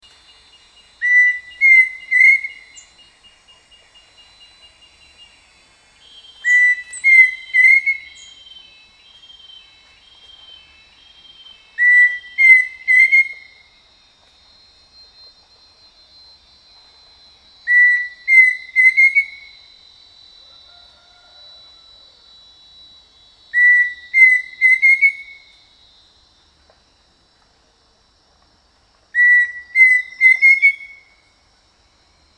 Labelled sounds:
Pheasant Cuckoo (Dromococcyx phasianellus)
- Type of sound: song
- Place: Brazil Vale da Benção, Chapada dos Guimarães, Mato Grosso, Brazil
- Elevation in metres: 700
- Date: 2012-10-05 10:00